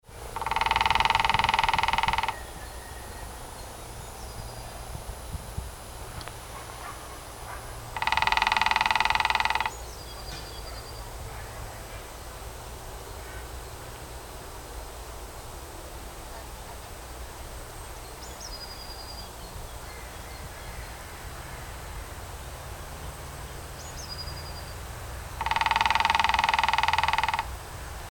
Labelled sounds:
Lesser Spotted Woodpecker (Dendrocopos minor)
- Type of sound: drumming
- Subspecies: comminutus
- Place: Wanstead Park, Greater London, United Kingdom
- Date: 2011-03-19 09:40